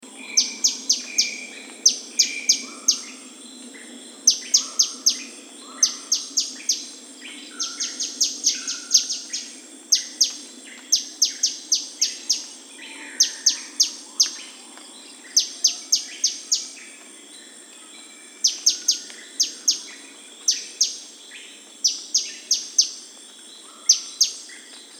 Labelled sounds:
Purple-naped Sunbird (Kurochkinegramma hypogrammicum)
- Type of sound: call
- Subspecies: nuchale
- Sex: male
- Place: Johor, Panti Forest Reserve, Bunker Trail, c.1km, Malaysia
- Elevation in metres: 30
- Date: 2012-12-01 08:10
- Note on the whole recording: Same bird as on XC114398 but giving slightly different calls